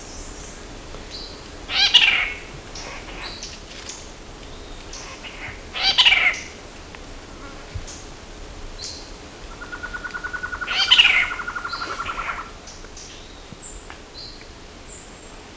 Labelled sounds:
Squirrel Cuckoo (Piaya cayana)
- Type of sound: call
- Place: Noel Kempff Mercado National Park, Los Fierros, Bolivia
- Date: 2002-11-21 11:35
- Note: Distance to mike: 15 m. series of vocalisations given by single individual, though a pair was present. Habitat: Evergreen lowland forest, Terra firme forest, Natural clearings/tree falls in primary forest. Ref: NKM09B698